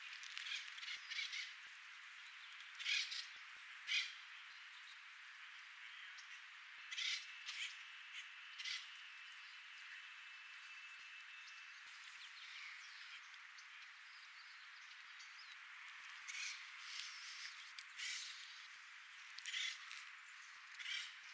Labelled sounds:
Acorn Woodpecker (Melanerpes formicivorus)
- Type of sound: call
- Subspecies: bairdi
- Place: Fallbrook, San Diego County, California, United States
- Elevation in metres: 110
- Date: 2016-02-18 15:00